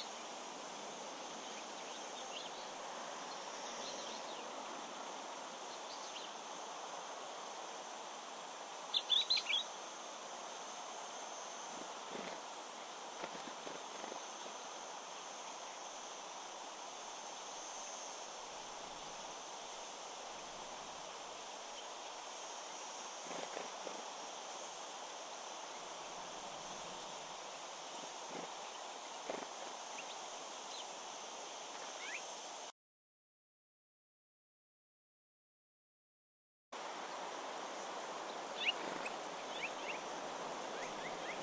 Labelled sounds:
Thekla's Lark (Galerida theklae)